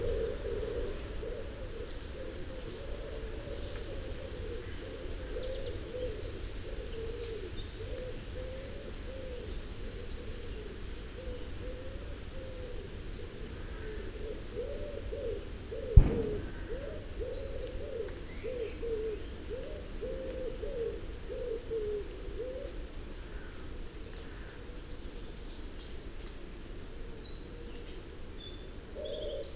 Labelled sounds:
Spotted Flycatcher (Muscicapa striata)
- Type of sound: call
- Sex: male
- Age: juvenile
- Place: Ryedale District (near East Lutton), North Yorkshire, England, United Kingdom
- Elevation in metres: 90
- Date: 2011-07-31 07:41